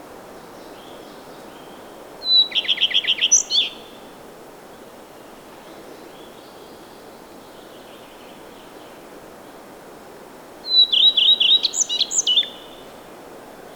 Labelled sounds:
Common Redstart (Phoenicurus phoenicurus)
- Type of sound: song